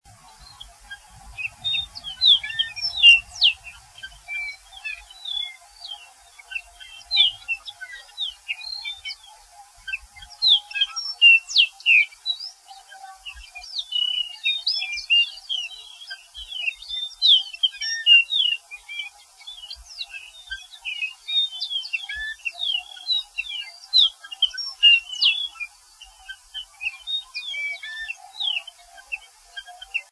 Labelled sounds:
Greyish Baywing (Agelaioides badius)
- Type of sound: call, song
- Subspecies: badius
- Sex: female, male
- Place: La Poma, Salta, Argentina
- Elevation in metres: 3000
- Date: 2005-10-23 10:30
- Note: Songs and calls of 5 birds, probably of both sexes, perched on a tree near cultivated fields